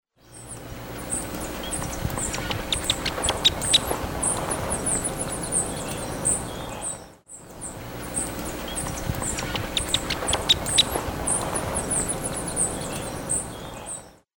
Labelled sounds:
White-chested Swift (Cypseloides lemosi)
- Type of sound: flight calls
- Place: Napo: upper Cordillera de los Huacamayos, Ecuador
- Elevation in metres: 2250
- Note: Moore et al. 2013: Bird Sounds of Ecuador DVD Early morning. Looped once